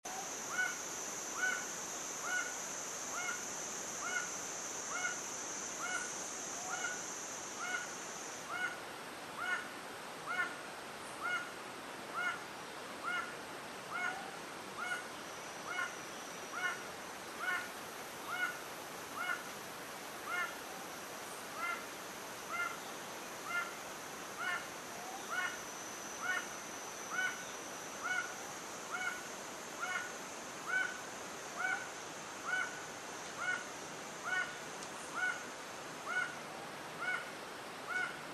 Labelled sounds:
Chestnut-tipped Toucanet (Aulacorhynchus derbianus)
- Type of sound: call
- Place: Bosque Protector Colonso, Tena, Napo, Ecuador
- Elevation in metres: 1250
- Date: 2011-12-09 09:00